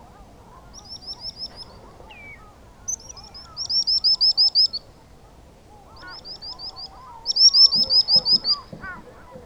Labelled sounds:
Common Sandpiper (Actitis hypoleucos)
- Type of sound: call
- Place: Deltebre, Tarragona, Catalonia, Spain
- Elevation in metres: 0
- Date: 2024-01-21 18:30